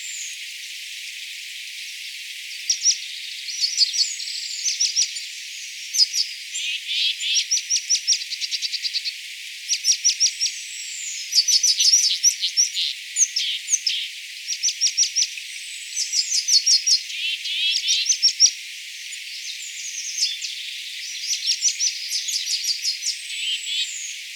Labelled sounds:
Willow Tit (Poecile montanus)